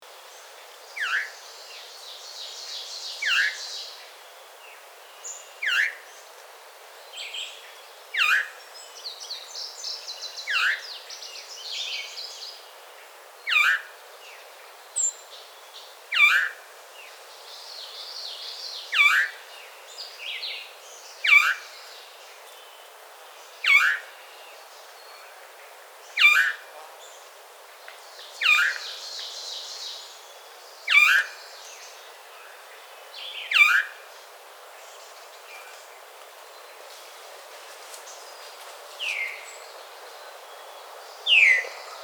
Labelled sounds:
Veery (Catharus fuscescens)
- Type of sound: call
- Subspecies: fuscescens
- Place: Cummington, Hampshire Co., Massachusetts, United States
- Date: 2008-06-21 14:00